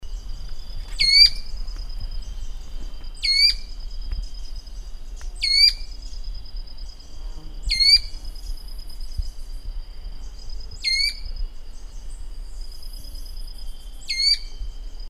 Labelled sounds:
Santa Marta Antpitta (Grallaria bangsi)
- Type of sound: alarm call
- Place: Colombia RNA El Dorado, Sierra de Santa Marta, Magdalena, Colombia
- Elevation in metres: 2000
- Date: 2007-06-22 17:39